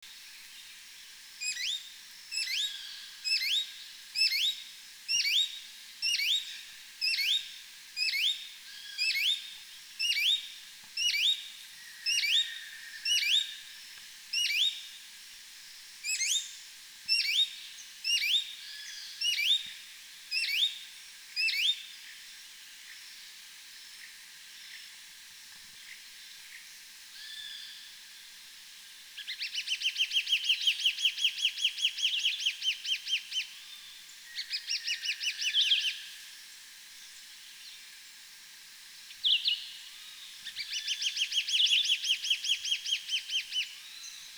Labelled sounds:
Green-backed Becard (Pachyramphus viridis)
- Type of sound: call, song
- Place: Taquara - Belmonte, Bahia, Brazil
- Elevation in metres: 220
- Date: 2018-08-07 06:00
- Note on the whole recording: FCF 2470